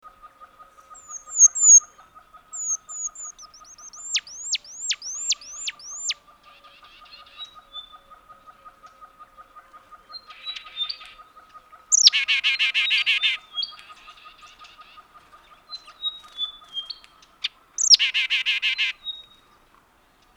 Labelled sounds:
Acacia Tit (Melaniparus thruppi)
- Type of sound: call
- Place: Sof Omar, Ethiopia
- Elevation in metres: 1200
- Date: 2015-01-01 10:45
- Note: calls from one of the flock from XC266412, a few minutes after playback of the owlet